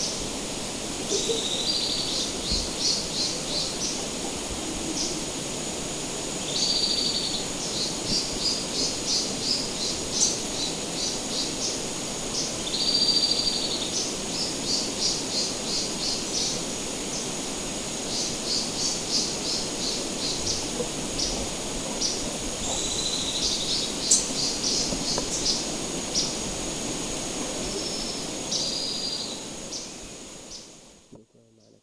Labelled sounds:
Blue-crowned Manakin (Lepidothrix coronata)
- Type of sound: call